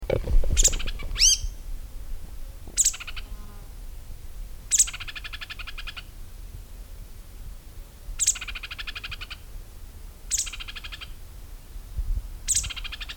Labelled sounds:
White-whiskered Laughingthrush (Trochalopteron morrisonianum)
- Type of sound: call
- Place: Yushan National Park, Taiwan
- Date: 2008-03-15